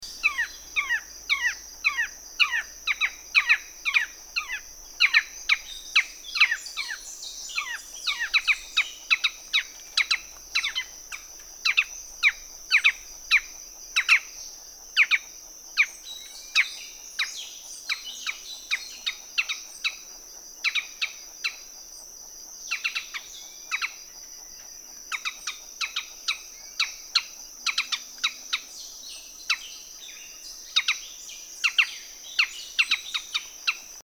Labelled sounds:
Coraya Wren (Pheugopedius coraya)
- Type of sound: call
- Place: Miazi, Zamora-Chinchipe, Ecuador
- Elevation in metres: 950
- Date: 2011-08-15 07:30
- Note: natural vocalization; cals from one of a pair